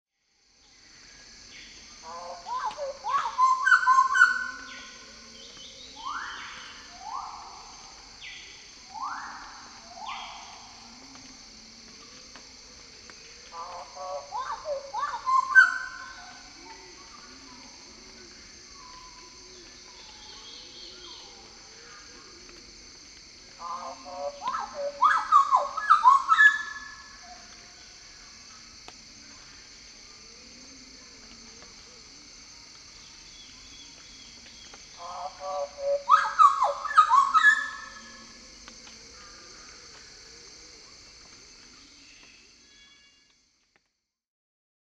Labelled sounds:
Hooded Butcherbird (Cracticus cassicus)
- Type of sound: song
- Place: near Malagufuk, Klasow Valley, Sorong, Papua Barat, Indonesia
- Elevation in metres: 100
- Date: 2019-08-20 07:30